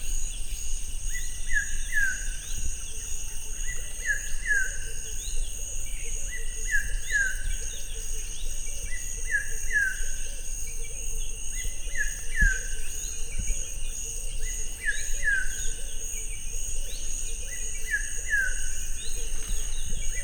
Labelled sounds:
Olive Long-tailed Cuckoo (Cercococcyx olivinus)
- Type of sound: song